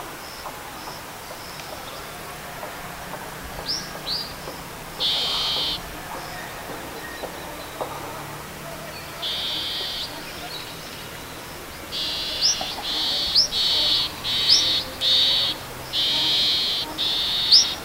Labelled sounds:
Mackinnon's Shrike (Lanius mackinnoni)
- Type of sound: call